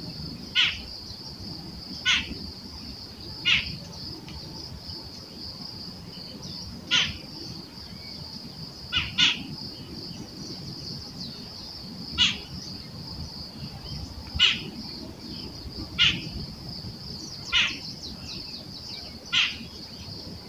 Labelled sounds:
Jungle Babbler (Argya striata)
- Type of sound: call